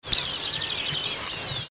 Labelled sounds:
Shiny Cowbird (Molothrus bonariensis)
- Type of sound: song
- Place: Vaqueros, Salta, Argentina
- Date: 1999-11-20